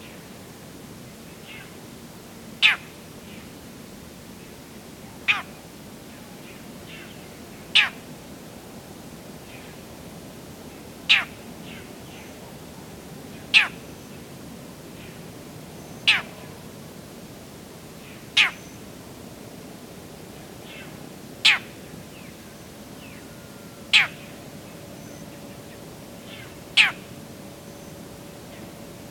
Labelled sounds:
Long-tailed Mockingbird (Mimus longicaudatus)
- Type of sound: call